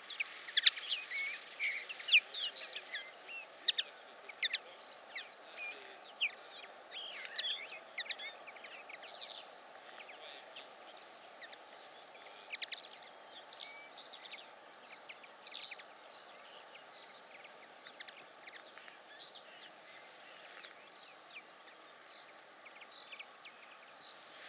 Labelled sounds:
Common Linnet (Linaria cannabina)
- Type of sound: flight call